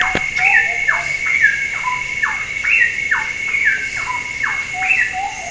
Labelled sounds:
Rufous-backed Wren (Campylorhynchus capistratus)
- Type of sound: song
- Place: Carara National Park, Puntarenas Province, Costa Rica
- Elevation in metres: 20
- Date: 2020-03-03 09:00
- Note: Bird remained unseen